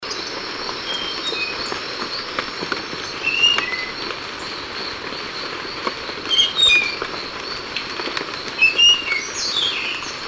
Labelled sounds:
Speckled Nightingale-Thrush (Catharus maculatus)
- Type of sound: song
- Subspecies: maculatus
- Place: Guayas: Cerro La Torre, Ecuador
- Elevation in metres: 835
- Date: 1992-07-15 07:00